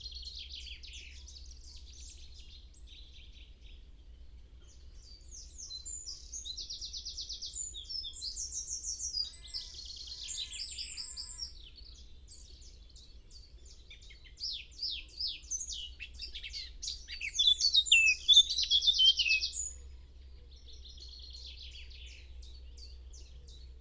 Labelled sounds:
Eurasian Blackcap (Sylvia atricapilla)
- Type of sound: song